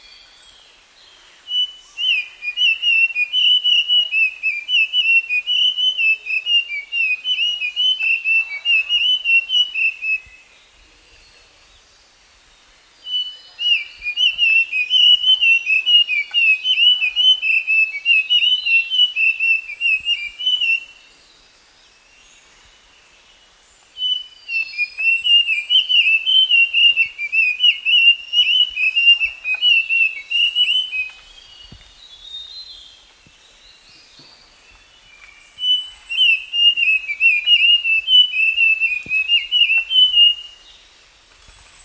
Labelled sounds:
Blue-fronted Blue Flycatcher (Cyornis hoevelli)
- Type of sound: song
- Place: Lore Utara, Poso, Sulawesi Tengah, Indonesia
- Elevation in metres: 1500
- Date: 2015-10-20 08:30